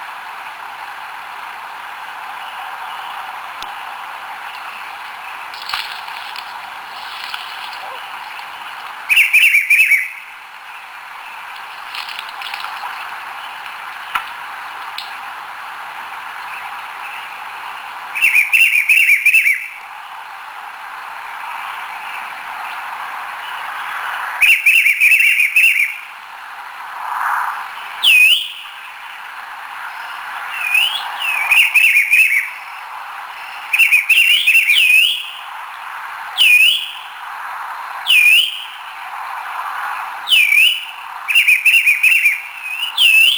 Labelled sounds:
Rufous-browed Peppershrike (Cyclarhis gujanensis)